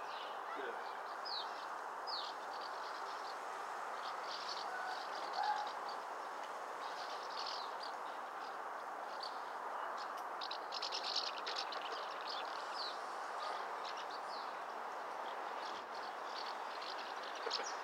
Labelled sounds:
Common House Martin (Delichon urbicum)
- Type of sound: flight call